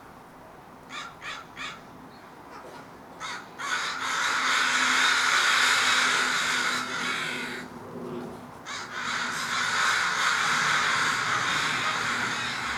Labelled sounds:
American Crow (Corvus brachyrhynchos)
- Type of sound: call
- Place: w41 Ave at Mackenzie St, British Columbia, Canada
- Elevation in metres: 70
- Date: 2019-07-10 20:30
- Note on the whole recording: A murder of crows perching on a fir tree with a number ~ 30